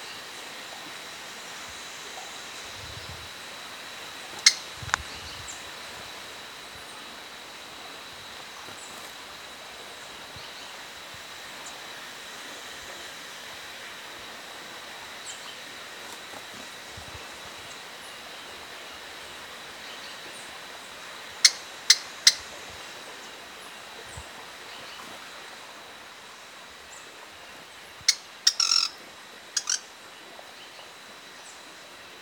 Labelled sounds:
Black-and-white Tody-Flycatcher (Poecilotriccus capitalis)